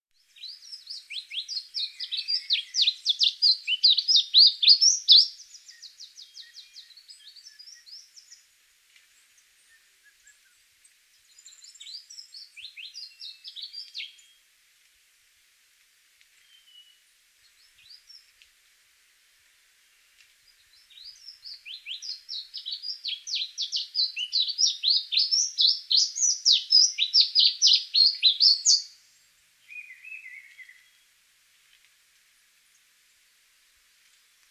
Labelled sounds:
Spectacled Whitestart (Myioborus melanocephalus)
- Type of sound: song
- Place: Carpish Tunnel, Huánuco, Peru
- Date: 2008-07-31 08:00
- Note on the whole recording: ID certainty 100%. (Archiv. tape 534 side A track 85 seq. A)